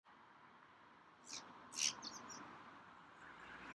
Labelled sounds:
Eurasian Crag Martin (Ptyonoprogne rupestris)
- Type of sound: alarm call
- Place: Brissago, Locarno, Ticino, Switzerland
- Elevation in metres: 220
- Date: 2017-06-29 08:00